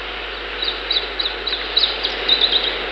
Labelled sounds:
Iberian Chiffchaff (Phylloscopus ibericus)
- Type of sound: song
- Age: adult
- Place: West Oxfordshire District (near Great Tew), Oxfordshire, England, United Kingdom
- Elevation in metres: 180
- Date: 2000-04-29 11:30
- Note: Song phrase from vagrant in churchyard; poor quality recording made with tape recorder; this record was discussed in British Birds 101 • April 2008 • 174–188